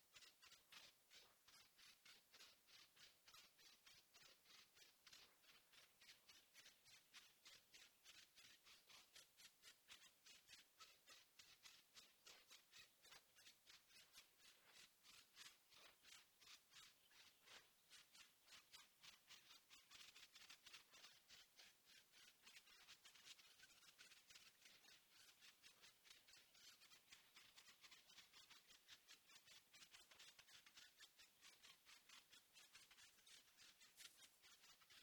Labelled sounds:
Eurasian Reed Warbler (Acrocephalus scirpaceus)
- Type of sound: song